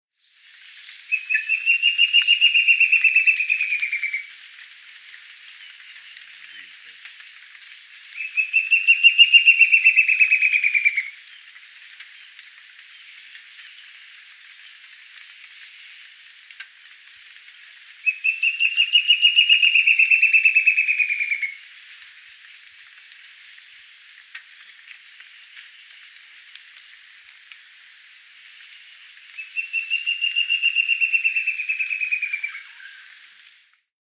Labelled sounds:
Black-tailed Antbird (Myrmoborus melanurus)
- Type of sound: song
- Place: R’o Yanayacu area near Muyuna lodge, Loreto, Peru
- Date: 2010-07-31 15:30